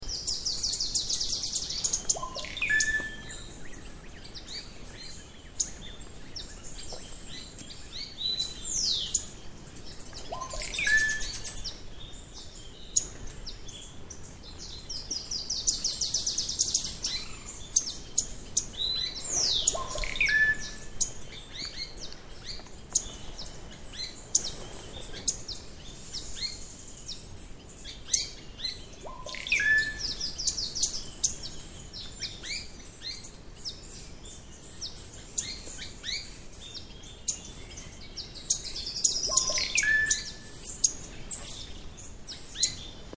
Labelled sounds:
Black-crested Warbler (Myiothlypis nigrocristata)
- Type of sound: call
- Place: San Isidro lodge, Napo, Ecuador
- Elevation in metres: 2200
- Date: 2012-12-25 07:00